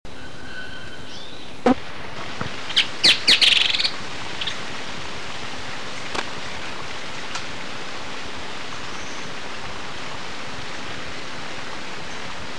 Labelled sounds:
Striated Softtail (Thripophaga macroura)
- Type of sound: song
- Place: Serra do Capitão, Itacaré, Bahia, Brazil